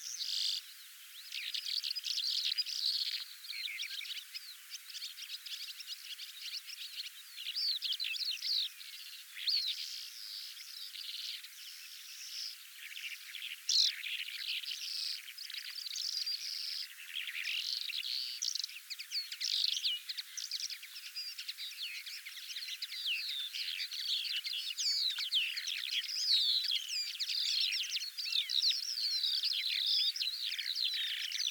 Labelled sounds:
Calandra Lark (Melanocorypha calandra)